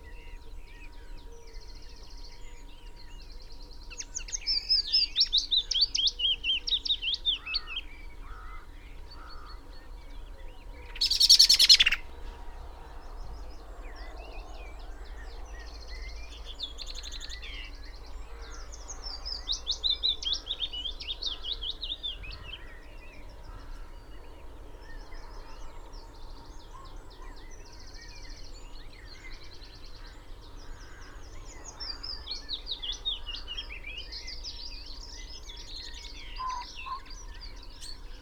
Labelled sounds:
Willow Warbler (Phylloscopus trochilus)
- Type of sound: song